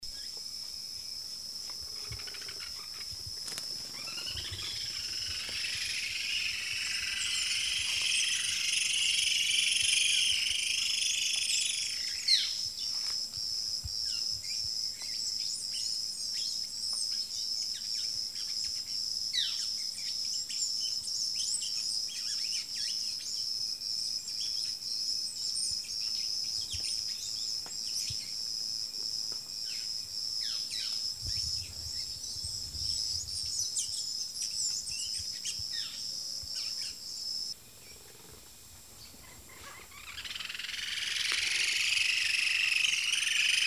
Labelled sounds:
White-eared Jacamar (Galbalcyrhynchus leucotis)
- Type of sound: song
- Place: Island across Napo from Sacha Lodge, Ecuador
- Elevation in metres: 250
- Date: 2007-02-19 09:50
- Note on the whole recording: Response to playback from a trio of birds 10-12m up in trees over banana plantation amid older river island growth